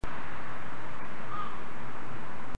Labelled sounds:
Eurasian Bittern (Botaurus stellaris)
- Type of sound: nocturnal flight call
- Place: Daarle, Hellendoorn, Overijssel, Netherlands
- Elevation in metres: 10
- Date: 2021-04-16 21:45